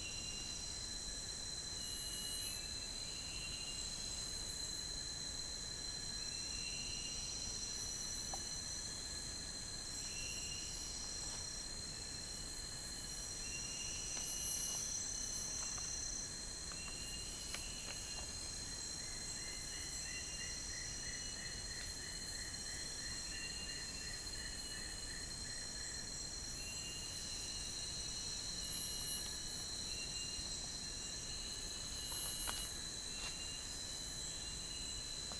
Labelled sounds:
Blue-eared Barbet (Psilopogon duvaucelii)
- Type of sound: call